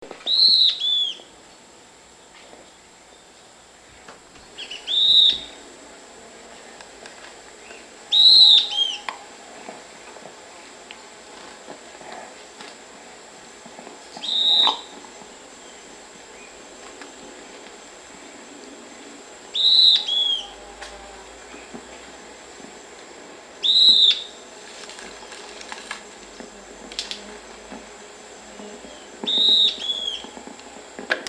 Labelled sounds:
Euler's Flycatcher (Lathrotriccus euleri)
- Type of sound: song
- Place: PADMI ZAMORA CHINCHIPE, Ecuador
- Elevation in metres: 850
- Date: 2001-02-26 08:00